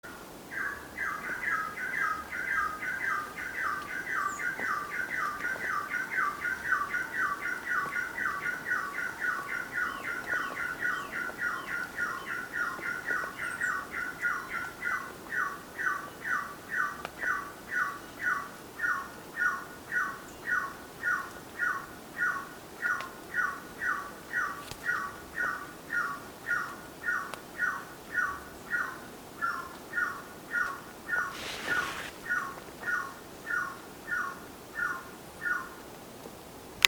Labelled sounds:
Chestnut Wood Quail (Odontophorus hyperythrus)
- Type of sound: song
- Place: Mesenia Santa Ines Andes Antioquia, Colombia
- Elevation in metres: 2500
- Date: 2014-06-28 08:30